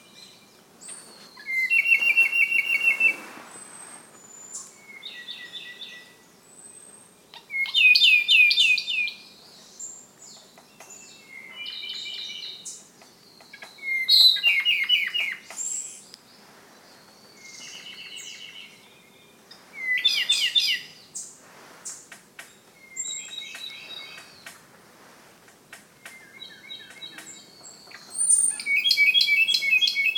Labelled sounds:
Ryukyu Robin (Larvivora komadori)
- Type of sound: song
- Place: Amami National forest, north part of Amami, Japan
- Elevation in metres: 260
- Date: 2018-03-04 08:30
- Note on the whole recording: Initially two different males countersinging, latterly just one (the nearer bird), which used two separate song-perches during the course of the recording, both c. 2.5 m above ground, one of them a completely bare stump